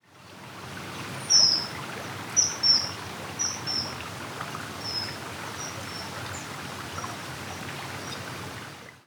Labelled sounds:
Common Kingfisher (Alcedo atthis)
- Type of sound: call, flight call
- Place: Entroncamento da Ribeira da Assêca e Pego do Inferno, Tavira, Faro, Portugal
- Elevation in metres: 10
- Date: 2021-03-18 17:57